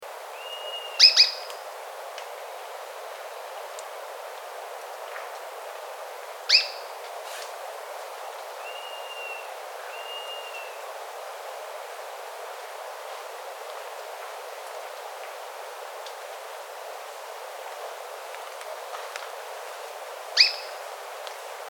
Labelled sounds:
Merida Tapaculo (Scytalopus meridanus)
- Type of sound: call
- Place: Pico Humboldt Trail, Parque Nacional Sierra Nevada, Mérida, Venezuela
- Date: 2007-01-12 12:30